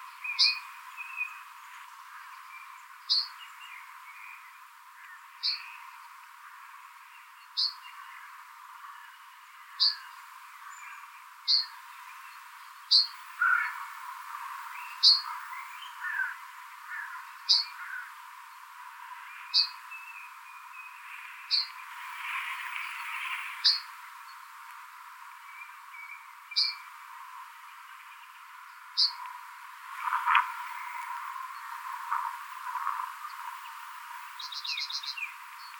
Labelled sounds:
Yellowhammer (Emberiza citrinella)